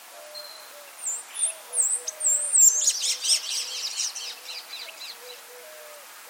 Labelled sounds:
Abert's Towhee (Melozone aberti)
- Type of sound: call
- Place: Quail Hollow, San Bernardino County, California, United States
- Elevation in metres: 110
- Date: 2013-05-16 09:55
- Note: Squeal duet. Habitat: Athel tamarisk and large mesquites in a fairly open area. Traffic noise from nearby small highway